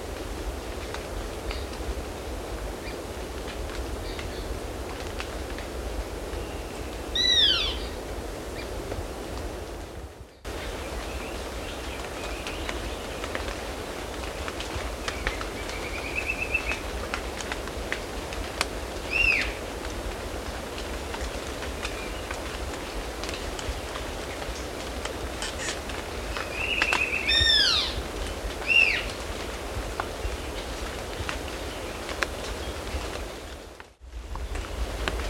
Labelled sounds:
Olive-backed Woodcreeper (Xiphorhynchus triangularis)
- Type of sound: call